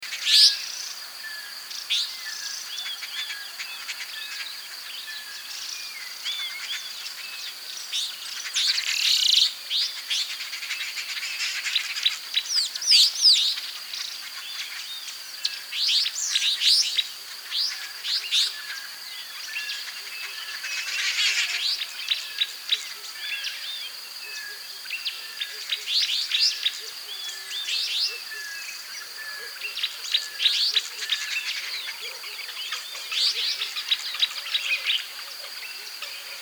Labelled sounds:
Baglafecht Weaver (Ploceus baglafecht)
- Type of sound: call
- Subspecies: reichenowi
- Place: PDs Patch, W of Arusha, Arusha Region, Tanzania
- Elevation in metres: 1400
- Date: 2017-11-07 08:48